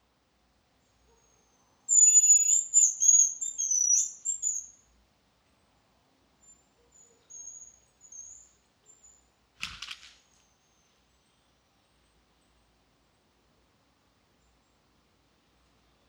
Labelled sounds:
Hazel Grouse (Tetrastes bonasia)
- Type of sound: call, song
- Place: Bådahällan, Umeå Municipality, Västerbotten County, Sweden
- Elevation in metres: 0
- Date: 2023-01-26 07:30